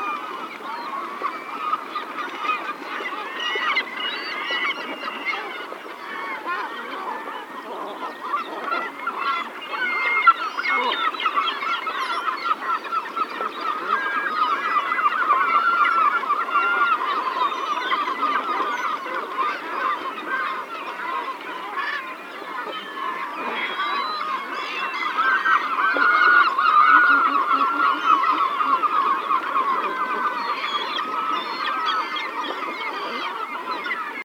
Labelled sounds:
Vega Gull (Larus vegae)
- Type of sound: call